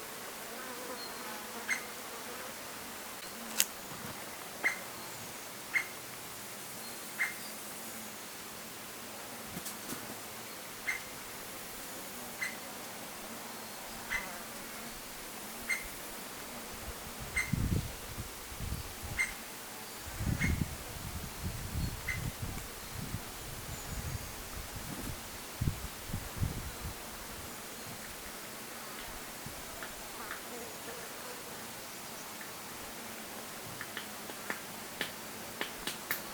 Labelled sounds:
White-backed Woodpecker (Dendrocopos leucotos)